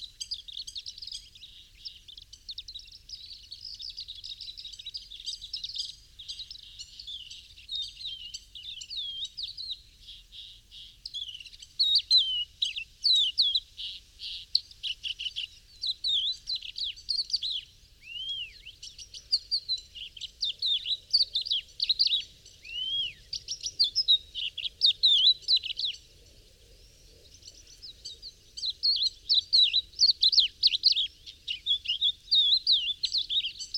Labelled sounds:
Crested Lark (Galerida cristata)
- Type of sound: song